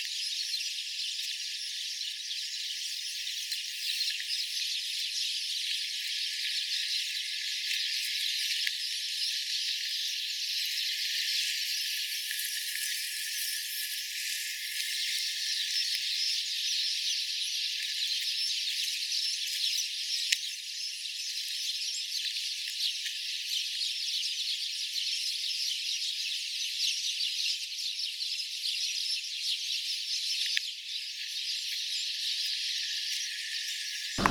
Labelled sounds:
Spanish Sparrow (Passer hispaniolensis)